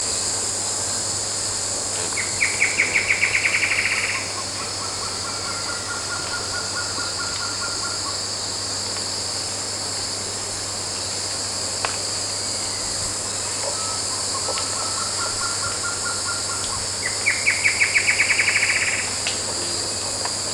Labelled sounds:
Dugand's Antwren (Herpsilochmus dugandi)
- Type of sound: song
- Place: Yasuni Research Station, Ecuador
- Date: 2002-09-24 09:50
- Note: Certainty: 80%. Perch height 25 m. Distance to mike: 25 m. series of two loudsongs. Habitat: Evergreen lowland forest, Varzea forest. Ref: EC02A414